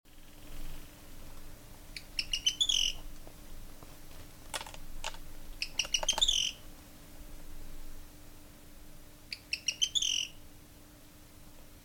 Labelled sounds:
Pearly-vented Tody-Tyrant (Hemitriccus margaritaceiventer)
- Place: PNN Chiribiquete, río Mesay Puerto abeja, Colombia
- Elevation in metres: 350
- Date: 1999-01-06